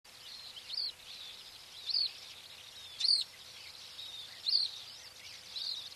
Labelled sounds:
Mediterranean Short-toed Lark (Alaudala rufescens)
- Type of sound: call
- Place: el planerón, belchite, zaragoza, aragón, Spain
- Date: 2017-04-25